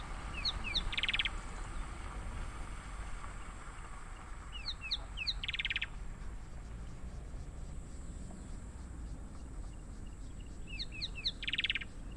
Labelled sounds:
Rattling Cisticola (Cisticola chiniana)
- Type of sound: song
- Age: adult
- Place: Wild Fig Farm, Wild Fig Country Estate, South Africa
- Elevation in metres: 900
- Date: 2018-12-31 11:00